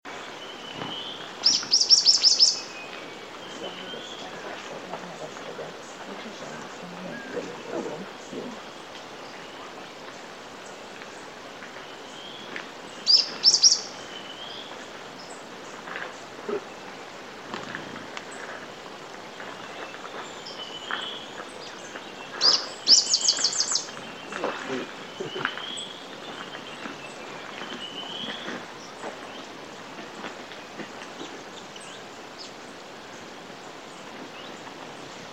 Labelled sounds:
White-winged Brushfinch (Atlapetes leucopterus)
- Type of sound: song
- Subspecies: leucopterus
- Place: Bellavista, Pichincha, Ecuador
- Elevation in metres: 2100
- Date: 2010-02-13 6:50